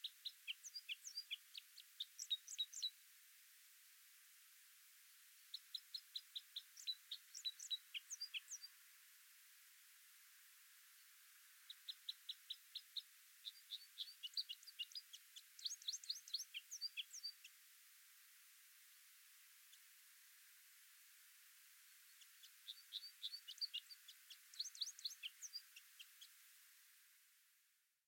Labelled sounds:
Red Crossbill (Loxia curvirostra)
- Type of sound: song